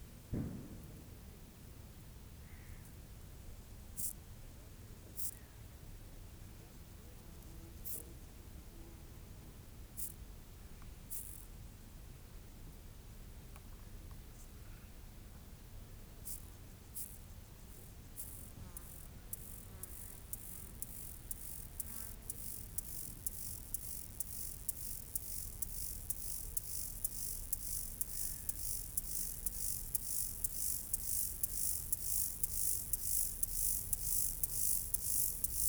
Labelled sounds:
Chorthippus mollis
- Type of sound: full song
- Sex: male
- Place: Cheboksary, Gorod Cheboksary, Chuvashia Republic, Russian Federation
- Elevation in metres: 140
- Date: 2023-08-20 10:00